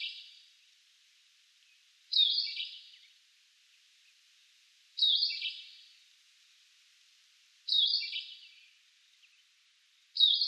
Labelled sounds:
Sulphur-bellied Flycatcher (Myiodynastes luteiventris)
- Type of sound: dawn song